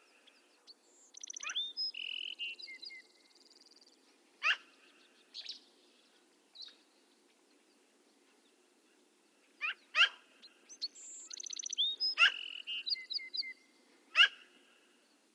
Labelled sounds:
Black-billed Magpie (Pica hudsonia)
- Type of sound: call